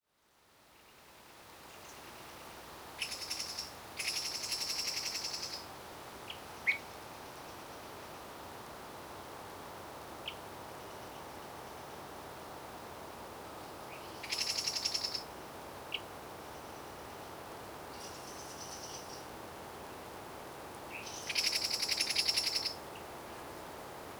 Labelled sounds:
Streak-breasted Scimitar Babbler (Pomatorhinus ruficollis)
- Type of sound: call
- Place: Wu Wei Temple, Dali, Yunnan, China
- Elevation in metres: 2300
- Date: 2023-07-15 14:53